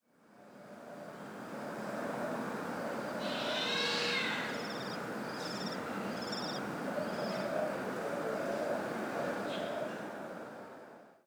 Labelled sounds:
Common Kestrel (Falco tinnunculus)
- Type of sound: call, flight call
- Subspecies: interstinctus
- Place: Tianlin Community, Shanghai, China
- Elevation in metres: 10
- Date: 2022-09-30 13:34